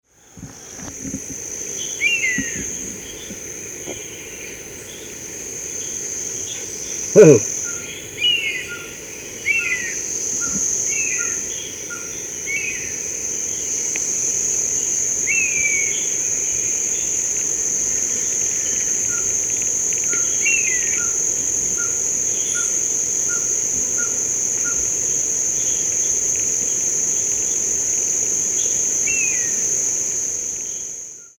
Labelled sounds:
Barred Hawk (Morphnarchus princeps)
- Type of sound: flight call
- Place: Pichincha: ridge between Río Mindo and Río Nambillo, 3 km SE Mindo, Ecuador
- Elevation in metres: 1570
- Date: 1995-08-24 10:00